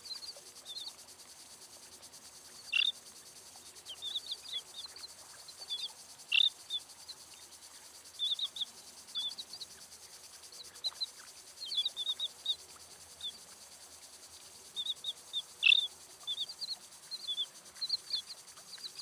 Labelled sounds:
Royal Tern (Thalasseus maximus)
- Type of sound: begging call